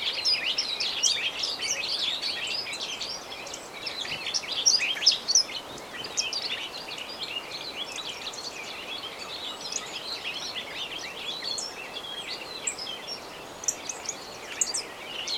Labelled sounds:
Rustic Bunting (Emberiza rustica)
- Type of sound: song